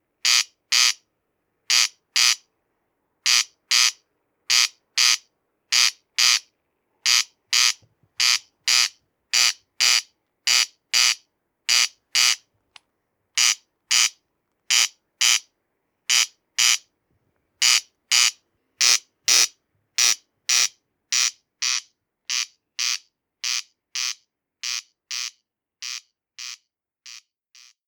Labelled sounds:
Corn Crake (Crex crex)
- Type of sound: song